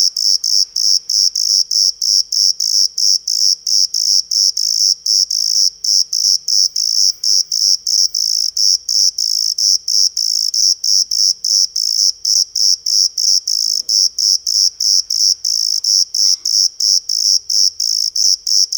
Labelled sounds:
Eumodicogryllus bordigalensis
- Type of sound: calling song